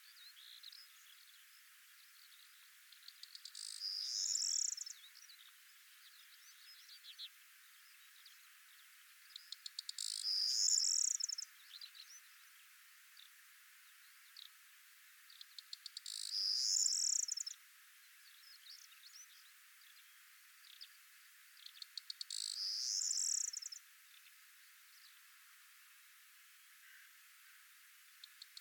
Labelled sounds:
Corn Bunting (Emberiza calandra)
- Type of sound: song